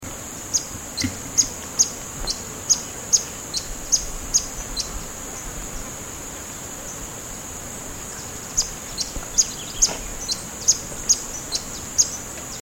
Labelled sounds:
White-vented Violetear (Colibri serrirostris)
- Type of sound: song
- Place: Viçosa, Minas Gerais, Brazil
- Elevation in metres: 800
- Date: 2011-05-18 08:00